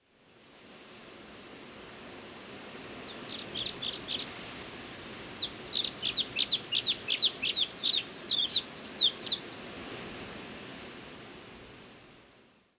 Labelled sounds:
Caribbean Martin (Progne dominicensis)
- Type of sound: call
- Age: adult
- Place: Ocean City, Saint Philip, Barbados
- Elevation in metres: 30
- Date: 2023-07-08 09:00
- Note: Birds presumably nesting on small seacliffs. High-pass filter to try & reduce the noise of the wind & sea